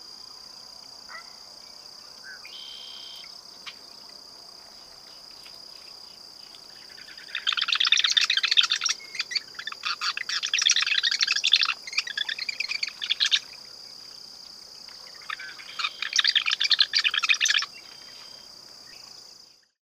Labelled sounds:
Marsh Wren (Cistothorus palustris)
- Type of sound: song